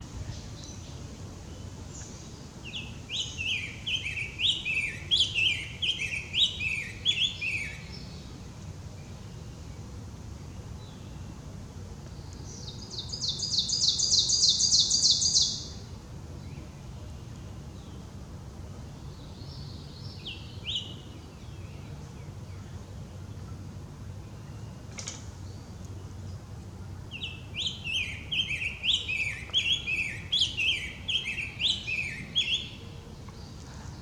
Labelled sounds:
Rose-breasted Grosbeak (Pheucticus ludovicianus)
- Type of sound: song
- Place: Grafton, Worcester, Massachusetts, United States
- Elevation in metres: 90
- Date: 2020-05-28 10:00
- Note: Believe this is a Rose-breasted Grosbeak as it has those beautiful liquid like whistle that rises and falls. Also two intro notes. Also stops in the beginning of a song as if to ponder something and know these birds do that. I have never heard this bird do a song as fast as this before and it doesn't sound like its usual song. Do they have any variations? I have searched every recording of this bird on here and haven't heard anything that is like this. Feedback would be appreciated